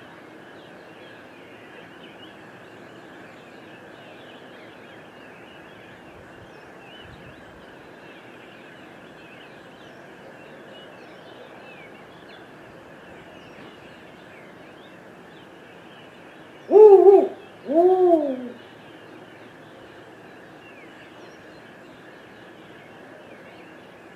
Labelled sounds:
Spotted Eagle-Owl (Bubo africanus)
- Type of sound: call